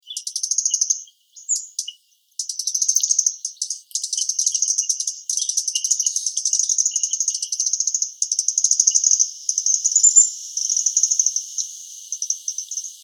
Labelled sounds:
Fire-breasted Flowerpecker (Dicaeum ignipectus)
- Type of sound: song
- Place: Yuanshan(园山), Shenzhen Shi, Guangdong Sheng, China
- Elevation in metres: 380
- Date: 2021-01-17 09:43